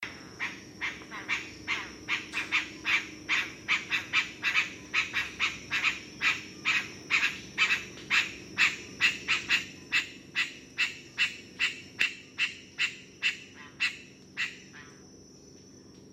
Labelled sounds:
Black-and-red Broadbill (Cymbirhynchus macrorhynchos)
- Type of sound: call
- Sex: female, male
- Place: Ban Bang Pat Mangroves, Sri Phang Nga Province, Thailand
- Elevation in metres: 10
- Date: 2015-02-09 08:30
- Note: agitated calls from pair